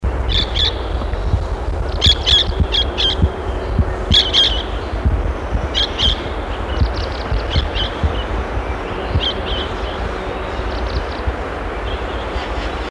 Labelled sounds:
Spot-winged Parrotlet (Touit stictopterus)
- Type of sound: flight call
- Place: Zamora-Chinchipe: near Panguri, Ecuador
- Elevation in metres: 1700
- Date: 2006-09-24 06:30